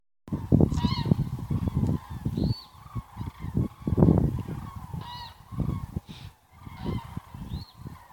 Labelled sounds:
Common Crane (Grus grus)
- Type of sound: call, flight call
- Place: Arrondissement de Vitry-le-François (near Giffaumont-Champaubert), Marne, Grand Est, France
- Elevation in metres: 140
- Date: 2021-11-05 08:00